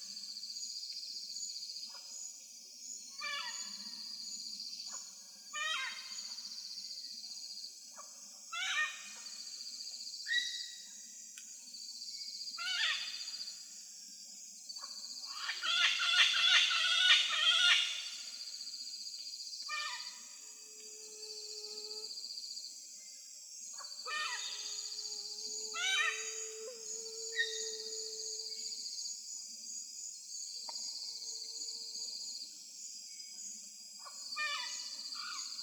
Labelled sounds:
Red-fan Parrot (Deroptyus accipitrinus)